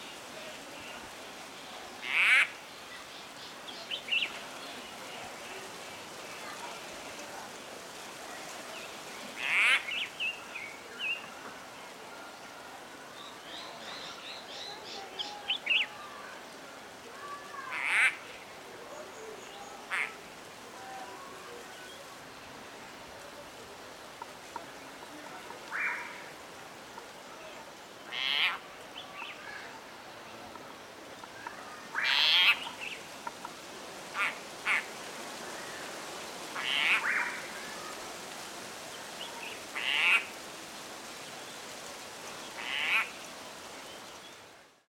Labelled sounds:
Broad-billed Roller (Eurystomus glaucurus)
- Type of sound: call